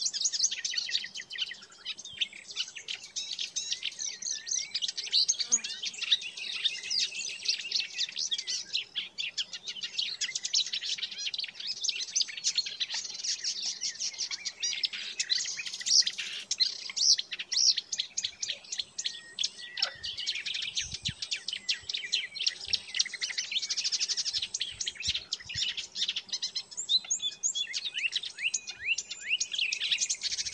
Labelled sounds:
Marsh Warbler (Acrocephalus palustris)